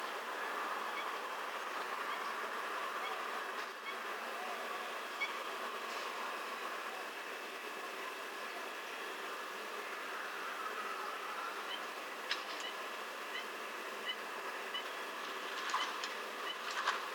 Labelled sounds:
Black-winged Stilt (Himantopus himantopus)
- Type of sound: nocturnal flight call
- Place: Plaça Vila VNG - Catalunya, Spain
- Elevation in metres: 20
- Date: 2021-05-10 23:35
- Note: NocMig in the Catalan coast